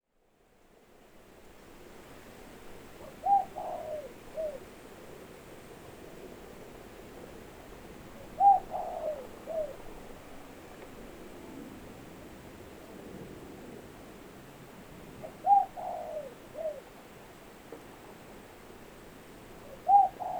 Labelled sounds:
Spotted Dove (Spilopelia chinensis)
- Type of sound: song
- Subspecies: chinensis
- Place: Jiuduansha Wetland National Nature Reserve, Shanghai, China
- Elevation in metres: 0
- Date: 2023-09-08 12:02